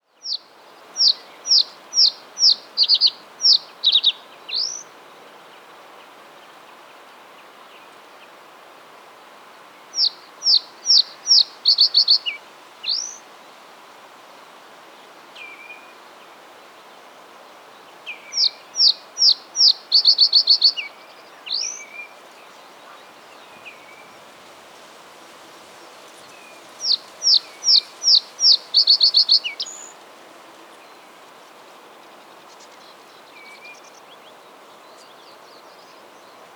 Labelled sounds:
Common Reed Bunting (Emberiza schoeniclus)
- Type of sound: song
- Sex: male
- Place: Viikki-Vanhankaupunginlahti, Helsinki, Uusimaa, Finland
- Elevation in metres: 0
- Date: 2021-06-28 07:00
- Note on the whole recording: Rather long phrases